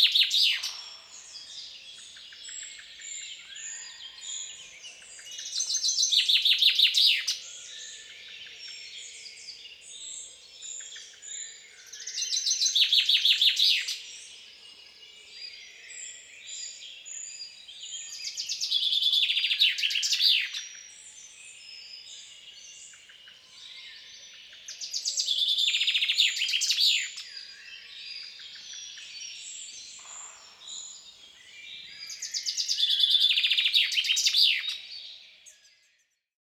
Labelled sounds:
Common Chaffinch (Fringilla coelebs)
- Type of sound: song